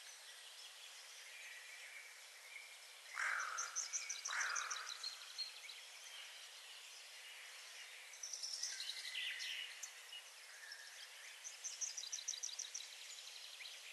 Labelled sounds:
Greater Spotted Eagle (Clanga clanga)
- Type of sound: call